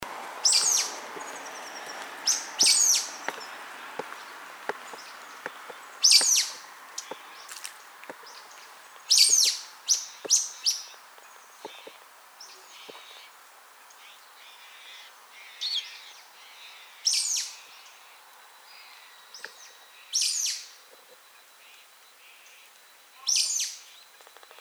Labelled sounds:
Sulphur-bellied Flycatcher (Myiodynastes luteiventris)
- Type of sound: call
- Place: Madera Canyon, Santa Cruz Co., Arizona, United States
- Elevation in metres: 1500
- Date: 2014-08-25 09:30
- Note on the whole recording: Natural vocalizations from one or two birds as they remained about 5+m up in mid-story to canopy of oak-dominated canyon, moving away from me